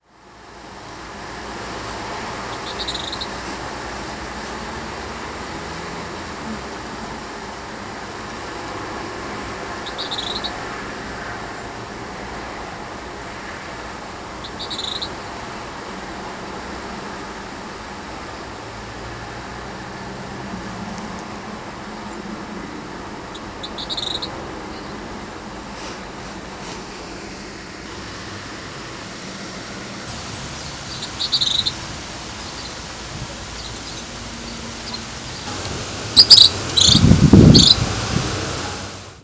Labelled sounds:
Grey Kingbird (Tyrannus dominicensis)
- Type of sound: song
- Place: Aruba, Netherlands Antilles, Netherlands
- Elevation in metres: 0
- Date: 2013-05-24 16:00